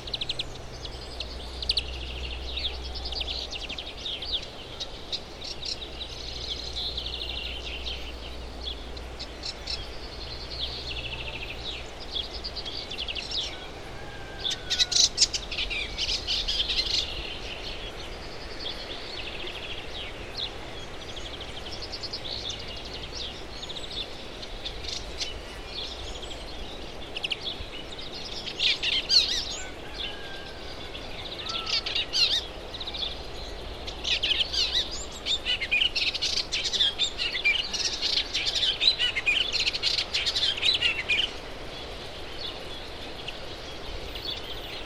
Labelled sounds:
Eastern Olivaceous Warbler (Iduna pallida)
- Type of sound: song